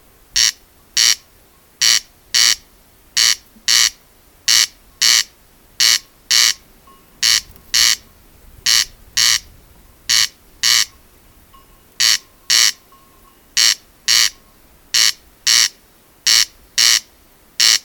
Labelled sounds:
Corn Crake (Crex crex)
- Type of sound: song